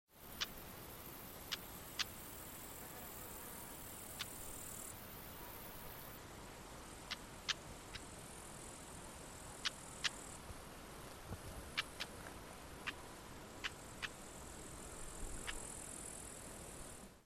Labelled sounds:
Booted Warbler (Iduna caligata)
- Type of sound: alarm call
- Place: Konnunsuo, Lappeenranta, South Karelia, Finland
- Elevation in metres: 50
- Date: 2013-08-01